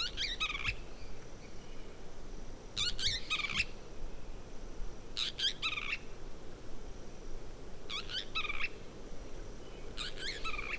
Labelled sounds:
Boat-billed Flycatcher (Megarynchus pitangua)
- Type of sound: song